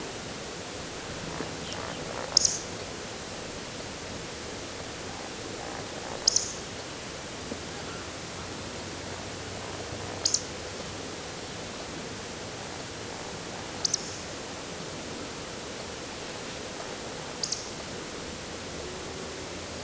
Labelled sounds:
Eurasian Woodcock (Scolopax rusticola)
- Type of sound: call
- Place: Landkreis Vorpommern-Greifswald (near Buggenhagen), Mecklenburg-Vorpommern, Germany
- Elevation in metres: 10
- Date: 2021-07-03 22:15
- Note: bird flew along the edge of a little alder forest in about 20m over ground, about 25m away; I pointed the parabola to the flying bird; Tascam DR-100 MKiii + 40cm parabola; wav: 48 kHz, 24 bit; 20s; mp3: 320 kBps; no filters were used; 20s